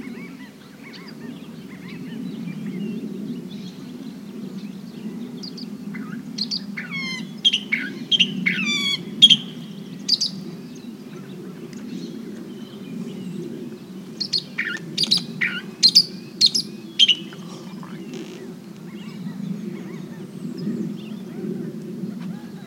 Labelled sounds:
California Thrasher (Toxostoma redivivum)
- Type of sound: song